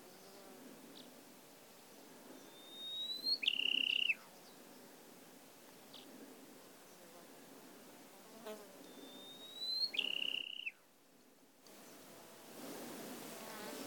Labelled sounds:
African Rock Pipit (Anthus crenatus)
- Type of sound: song